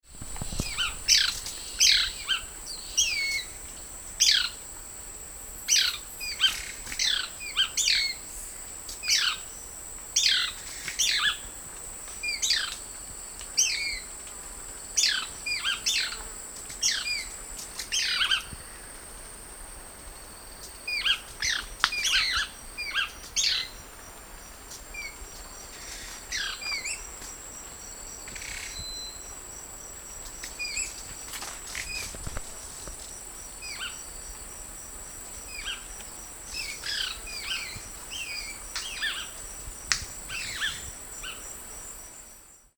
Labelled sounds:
White-bearded Manakin (Manacus manacus)
- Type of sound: Display?
- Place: ExplorNapo and ACTS, Loreto, Peru
- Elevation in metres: 100
- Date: 2011-08-11 14:29
- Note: 2 males chasing though tangles at edge of clearing. Same birds as previous cut